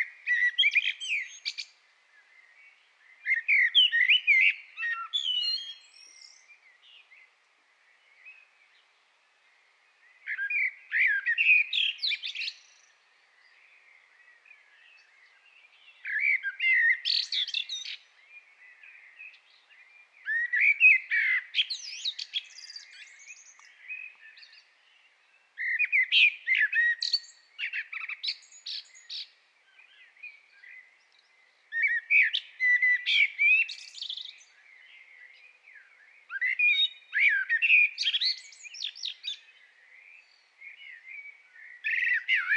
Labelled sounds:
Common Blackbird (Turdus merula)
- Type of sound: song